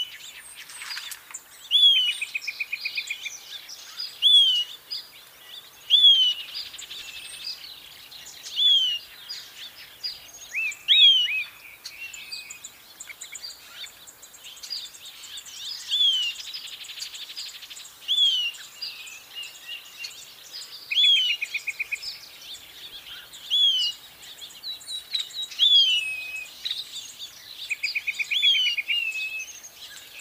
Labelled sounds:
Say's Phoebe (Sayornis saya)